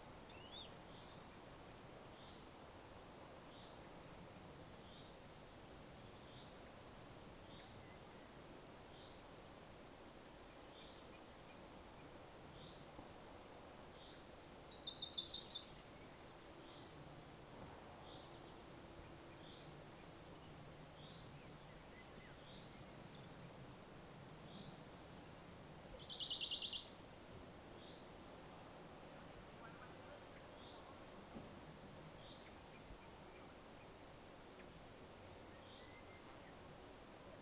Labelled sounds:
Rock Bunting (Emberiza cia)
- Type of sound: call